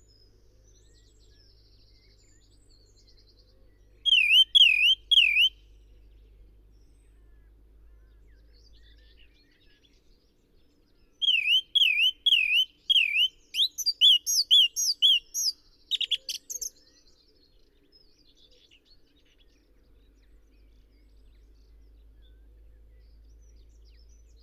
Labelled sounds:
Song Thrush (Turdus philomelos)
- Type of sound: song